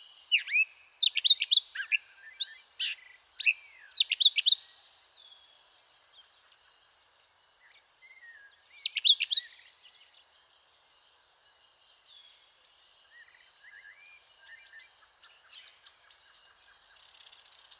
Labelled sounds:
Curve-billed Thrasher (Toxostoma curvirostre)
- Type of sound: song